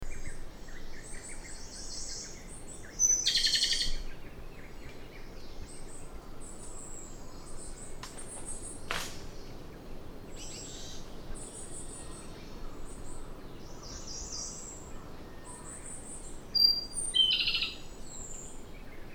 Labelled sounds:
Japanese Robin (Larvivora akahige)
- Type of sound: song
- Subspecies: tanensis
- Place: Miyake-jima, lakeside, Japan
- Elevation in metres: 10
- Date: 2012-06-18 10:50